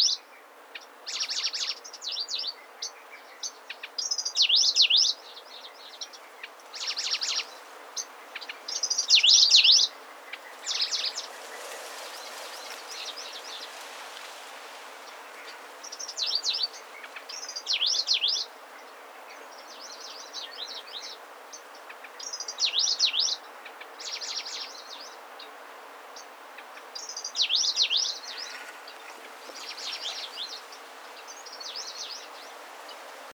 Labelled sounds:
Styan's Grasshopper Warbler (Helopsaltes pleskei)
- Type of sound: song